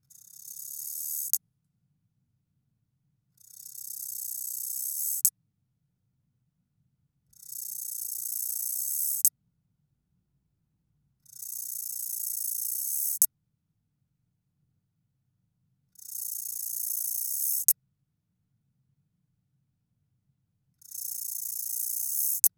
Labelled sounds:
Acrometopa italica
- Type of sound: calling song
- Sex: male
- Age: adult
- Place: Basilicata, Lido di Policoro, C. Regionale Bosco Pantano, 15VI2010 loc1, Italy
- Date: 2010-06-19
- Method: studio recording